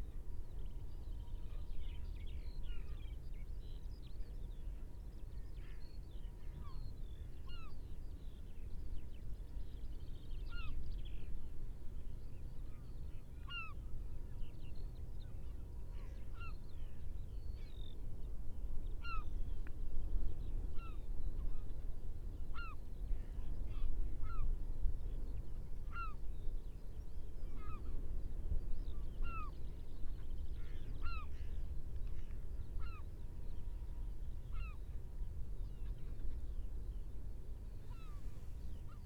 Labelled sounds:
European Herring Gull (Larus argentatus)